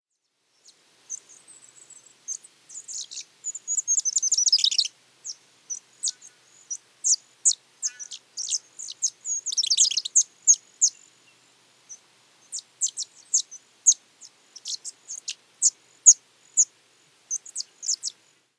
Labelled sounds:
Red-winged Fairywren (Malurus elegans)
- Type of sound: call, song
- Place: Cheynes Beach Caravan Park, Western Australia, Australia
- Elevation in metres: 30
- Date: 2017-07-27 07:30